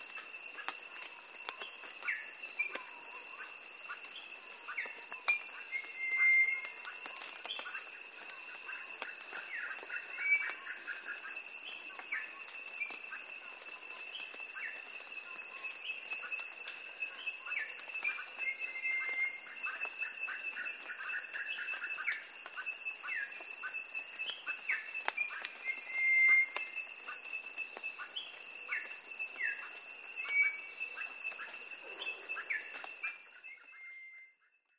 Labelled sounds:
Brown Illadopsis (Illadopsis fulvescens)
- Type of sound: song